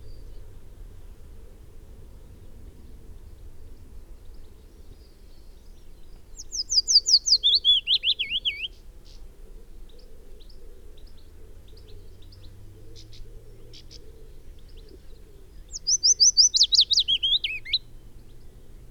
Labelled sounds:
Willow Warbler (Phylloscopus trochilus)
- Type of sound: song